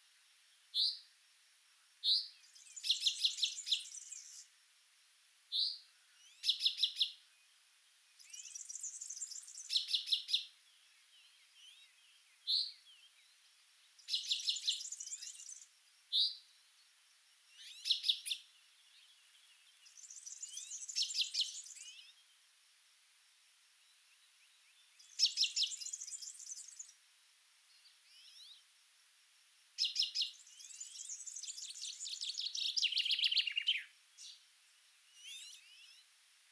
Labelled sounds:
Common Chaffinch (Fringilla coelebs)